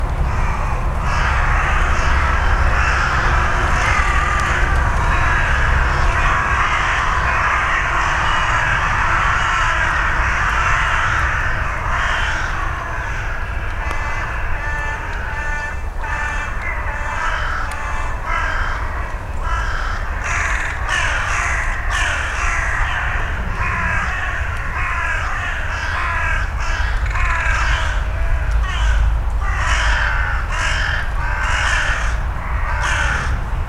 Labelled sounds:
Carrion Crow (Corvus corone)
- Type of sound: call
- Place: Etang de l'écotière, Bellefonds, Vienne, Nouvelle-Aquitaine, France
- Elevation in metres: 60
- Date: 2023-12-27 08:00